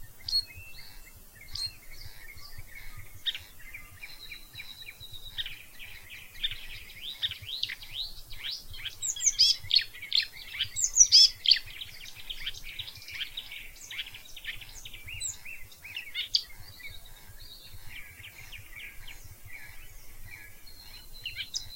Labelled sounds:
Marsh Warbler (Acrocephalus palustris)